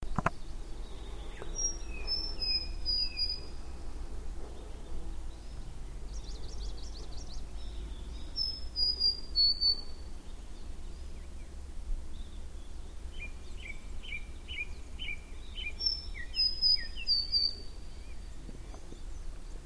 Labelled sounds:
Large-billed Leaf Warbler (Phylloscopus magnirostris)
- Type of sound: call
- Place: Sengor, Bhutan
- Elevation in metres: 2100
- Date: 2016-05-10 12:30